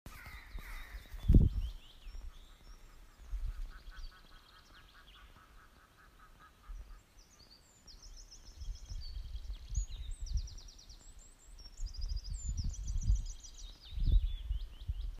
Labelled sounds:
Red-throated Loon (Gavia stellata)
- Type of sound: flight call, song
- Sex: female, male
- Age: adult
- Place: Sgeith Chùrr, Highland, Scotland, United Kingdom
- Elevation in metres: 220
- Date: 2020-04-27 07:30
- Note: Pair during display flight